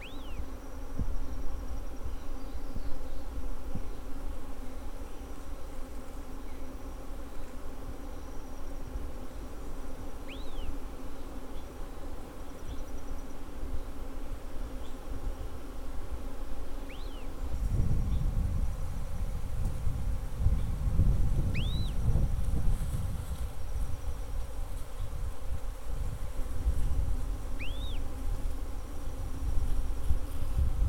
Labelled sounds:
Long-tailed Tyrant (Colonia colonus)
- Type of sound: song